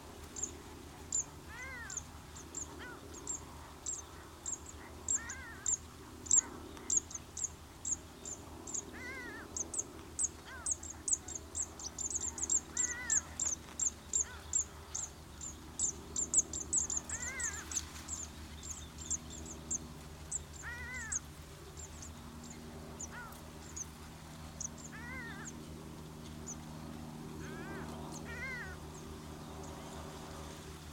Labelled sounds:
Mediterranean Gull (Ichthyaetus melanocephalus)
- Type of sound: call, flight call
- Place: Villeneuve-lès-Maguelone, Hérault, Occitanie, France
- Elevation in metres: 0
- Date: 2020-06-11 08:00